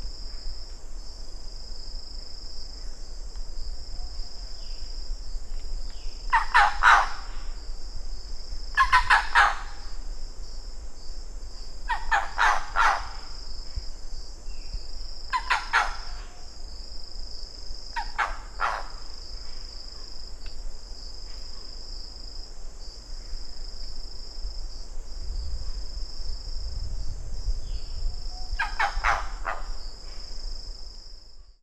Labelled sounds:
Red-throated Caracara (Ibycter americanus)
- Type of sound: song